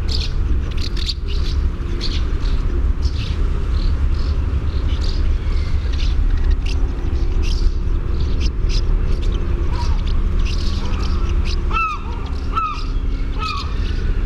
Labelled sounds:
Common House Martin (Delichon urbicum)